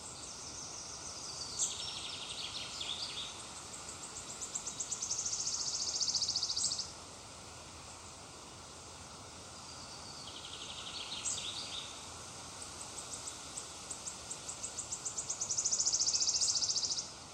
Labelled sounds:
Wood Warbler (Phylloscopus sibilatrix)
- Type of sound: song